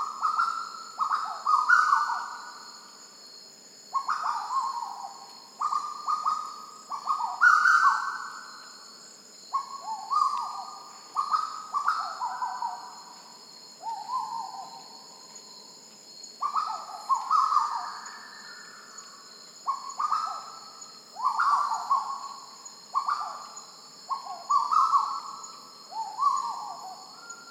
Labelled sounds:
Black-billed Koel (Eudynamys melanorhynchus)
- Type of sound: call